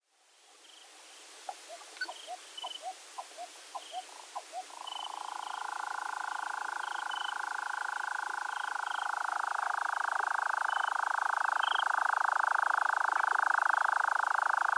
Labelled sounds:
Rufous-cheeked Nightjar (Caprimulgus rufigena)
- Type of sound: call
- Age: adult
- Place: City of Matlosana (near Hauptsrus), Southern DC, North West, South Africa
- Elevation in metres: 1500
- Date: 2020-12-24 04:30
- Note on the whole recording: Early morning call from open grassy area that keeps on for a long time